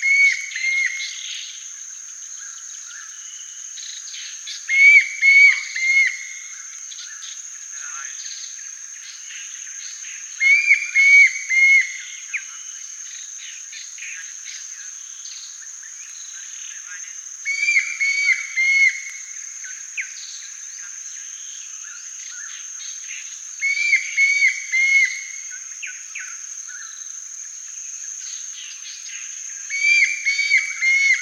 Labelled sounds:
Brown-winged Kingfisher (Pelargopsis amauroptera)
- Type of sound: song